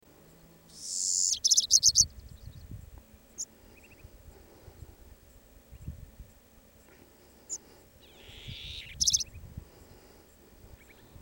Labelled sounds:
Short-billed Pipit (Anthus furcatus)
- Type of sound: song
- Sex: male
- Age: adult
- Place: Arerunguá, Departamento de Salto, Uruguay
- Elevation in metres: 160
- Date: 2021-10-06 10:00